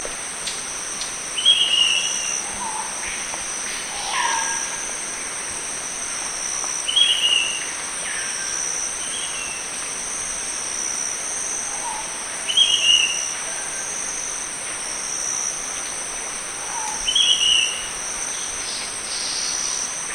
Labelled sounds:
Tiny Tyrant-Manakin (Tyranneutes virescens)
- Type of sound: song
- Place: Roura, Crique Saint-Georges, French Guiana
- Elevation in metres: 10
- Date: 2018-10-28 10:00